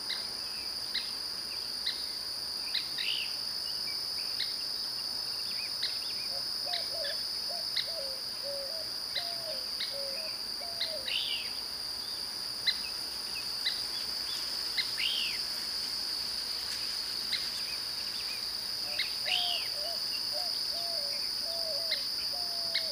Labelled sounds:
Couch's Kingbird (Tyrannus couchii)
- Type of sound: song